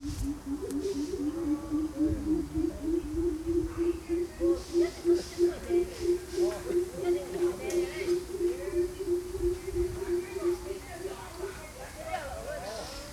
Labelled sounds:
Greater Coucal (Centropus sinensis)
- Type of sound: song
- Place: Datong Village, Meilan District, Haikou, Hainan, China
- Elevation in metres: 10
- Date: 2022-11-05 18:05